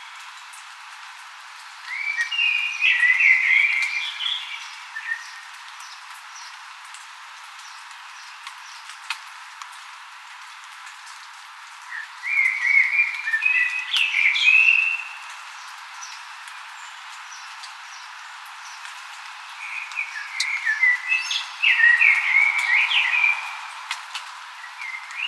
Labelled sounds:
Common Blackbird (Turdus merula)
- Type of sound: song